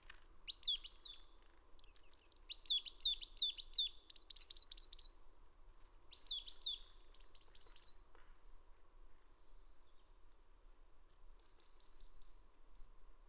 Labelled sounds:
Coal Tit (Periparus ater)
- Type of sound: song